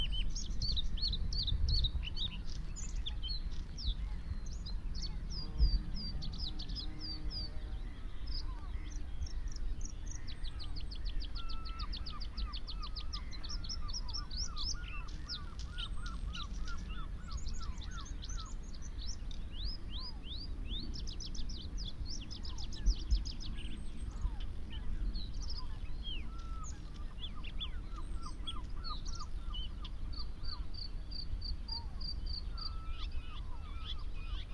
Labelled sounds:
Bluethroat (Luscinia svecica)
- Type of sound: song
- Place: Hijken, Midden-Drenthe, Drenthe, Netherlands
- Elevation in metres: 10
- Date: 2016-04-03 07:30
- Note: LS-12